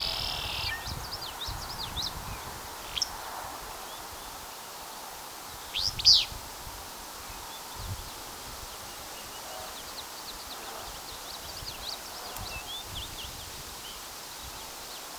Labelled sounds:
Willow Flycatcher (Empidonax traillii)
- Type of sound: call, song
- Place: Fire Brand Pass trail, GNP, Glacier County, Montana, United States
- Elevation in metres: 1600
- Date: 2017-06-25 12:58